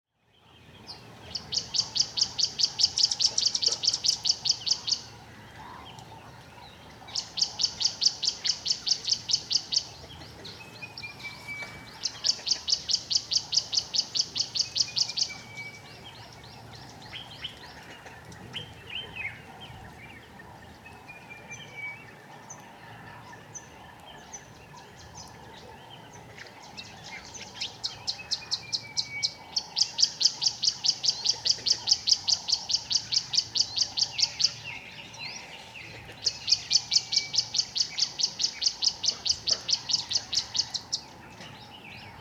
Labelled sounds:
Tawny-flanked Prinia (Prinia subflava)
- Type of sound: song
- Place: Kafue National Park, Zambia
- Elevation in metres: 1100
- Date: 2023-08-27 08:00